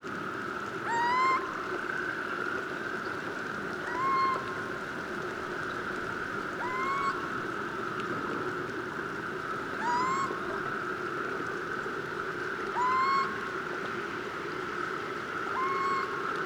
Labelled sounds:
Little Owl (Athene noctua)
- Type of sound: song
- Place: Moraleja de Mata Cabras, Avila Province, Spain
- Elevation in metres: 800
- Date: 2013-03-28 20:12